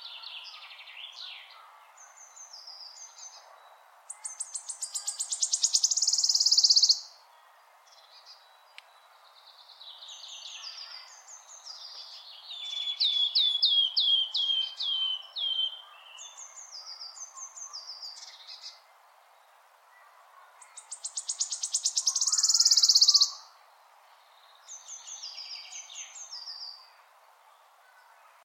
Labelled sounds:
Wood Warbler (Phylloscopus sibilatrix)